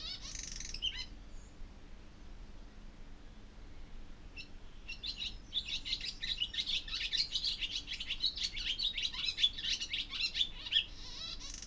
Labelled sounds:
Barn Swallow (Hirundo rustica)
- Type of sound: song